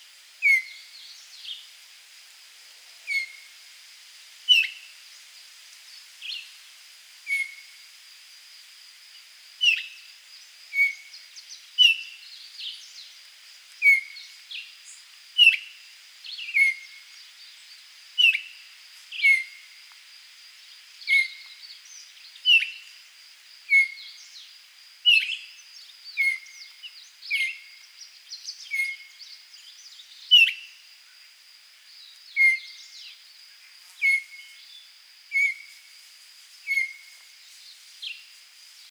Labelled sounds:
Baltimore Oriole (Icterus galbula)
- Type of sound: call